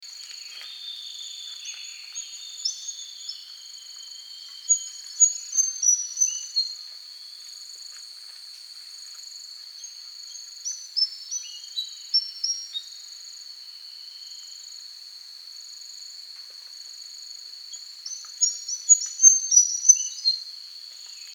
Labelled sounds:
Rufous Fantail (Rhipidura rufifrons)
- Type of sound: song
- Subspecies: torrida
- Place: Nickel Mine Road, Mt Limber, Weda Tengah, Kabupaten Halmahera Tengah, Maluku Utara, Indonesia
- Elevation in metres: 1000
- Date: 2017-08-17 08:47